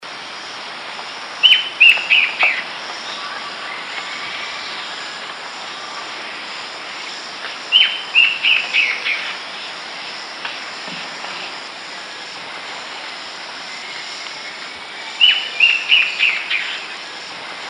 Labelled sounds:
Yellow-breasted Warbling Antbird (Hypocnemis subflava)
- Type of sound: song
- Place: Rio Chandless, Parque Estadual Chandless, Manoel Urbano, Acre, Brazil
- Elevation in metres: 220
- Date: 2008-02-20 9:04